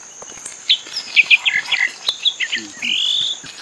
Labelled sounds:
Blue-grey Saltator (Saltator coerulescens)
- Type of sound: song
- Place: Miranda, Mato Grosso do Sul, Brazil
- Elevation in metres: 130
- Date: 2019-03-04 9:06